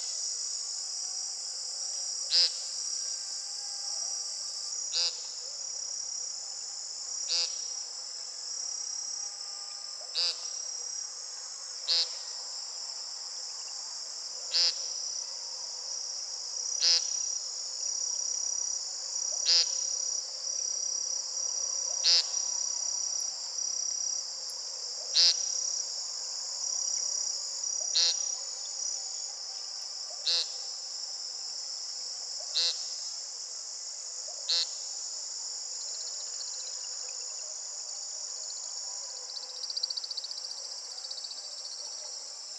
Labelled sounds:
American Woodcock (Scolopax minor)
- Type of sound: song